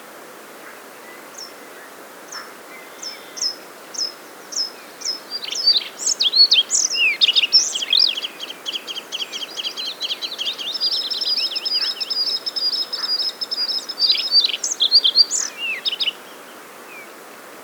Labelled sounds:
Bluethroat (Luscinia svecica)
- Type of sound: imitation, song
- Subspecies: svecica
- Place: Straumsbukta SNI, Norway
- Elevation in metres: 10
- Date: 2022-05-30 10:00